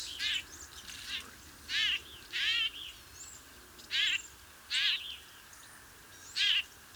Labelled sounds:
Black-vented Oriole (Icterus wagleri)
- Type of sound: call
- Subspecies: wagleri
- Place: San Pablo Etla, San Pablo Etla, Oaxaca, Mexico
- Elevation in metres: 1700
- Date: 2022-01-22 07:00